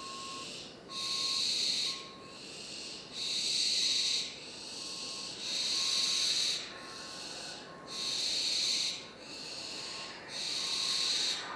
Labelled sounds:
Western Barn Owl (Tyto alba)